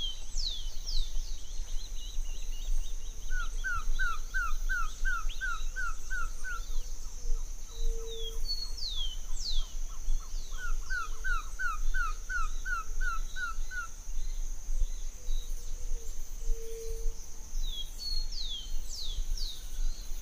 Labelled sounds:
White-bearded Antshrike (Biatas nigropectus)
- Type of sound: call